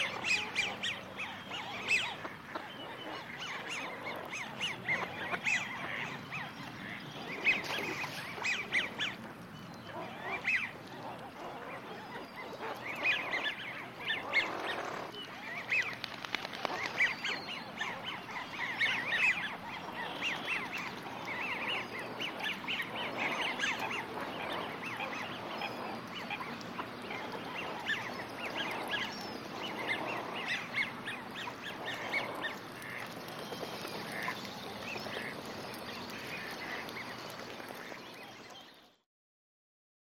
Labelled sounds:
American Wigeon (Mareca americana)
- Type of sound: call